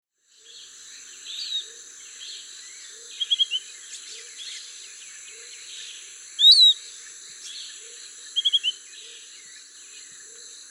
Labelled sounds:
Piratic Flycatcher (Legatus leucophaius)
- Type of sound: song
- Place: Esquinas lodge, Piedras Blancas NP, Puntarenas, Costa Rica
- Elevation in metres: 100
- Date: 2010-03-19 17:10
- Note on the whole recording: (Background: Cocoa Woodcreeper, Black-striped Sparrow, frogs)